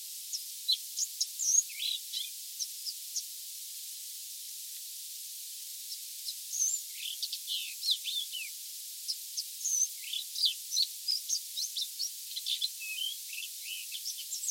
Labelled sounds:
Sabota Lark (Calendulauda sabota)
- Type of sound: song